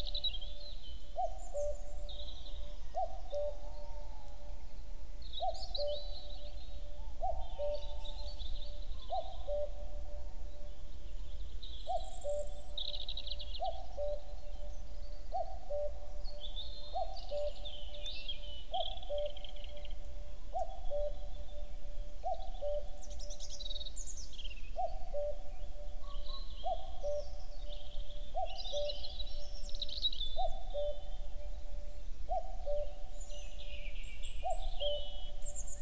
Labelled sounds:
Common Cuckoo (Cuculus canorus)
- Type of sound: song